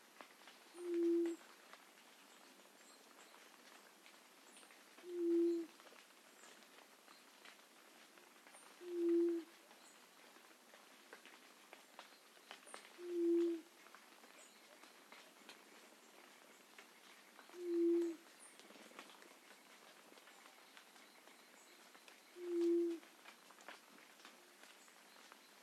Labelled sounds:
White-throated Quail-Dove (Zentrygon frenata)
- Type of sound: song
- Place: Reserva Bosque Hanne, Utuana, Loja, Ecuador
- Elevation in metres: 1400
- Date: 2015-01-16 08:00